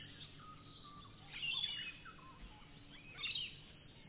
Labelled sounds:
Grey Butcherbird (Cracticus torquatus)
- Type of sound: song
- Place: Manorina, D'Aguilar National Park (near Mount Nebo), Moreton Bay Region, Queensland, Australia
- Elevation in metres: 480
- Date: 2023-09-30 07:00